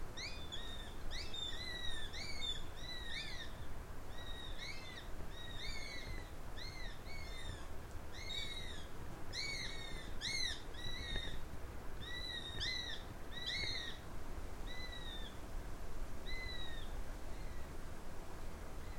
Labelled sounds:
Eurasian Sparrowhawk (Accipiter nisus)
- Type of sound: call
- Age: juvenile
- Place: Clare Island, Mayo, Ireland
- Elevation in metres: 40
- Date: 2016-08-02 14:00
- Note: The clip was recorded among an extensive young deciduous woodland planted at Macalla farm (yoga retreat) on Clare Island. Establishment of the woodland began approximately twenty years ago. The trees cover an area roughly 1km long and up to 100m wide (although for the main part, the woodland is less wide and follows a stream-filled valley). The trees are tall and dense and well able to support breeding Sparrowhawks: quite an achievement on an Irish island facing the Atlantic. I did not see the juvenile Sparrowhawks but they were circling low over the tree canopy